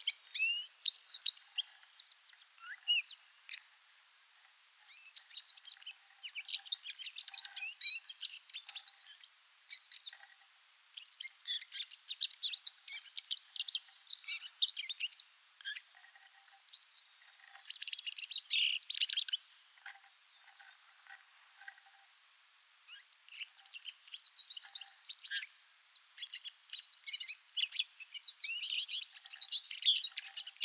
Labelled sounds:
Lawrence's Goldfinch (Spinus lawrencei)